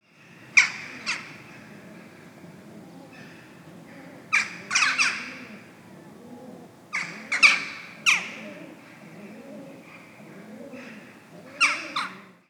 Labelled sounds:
Western Jackdaw (Coloeus monedula)
- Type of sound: call
- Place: Cordes-sur-Ciel, Tarn, Occitanie, France
- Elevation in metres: 280
- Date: 2021-03-17 07:00